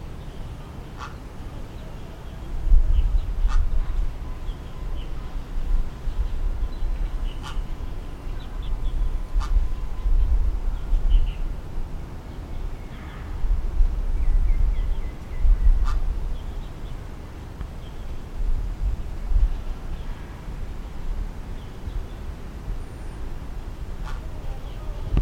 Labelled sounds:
Purple Heron (Ardea purpurea)
- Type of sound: call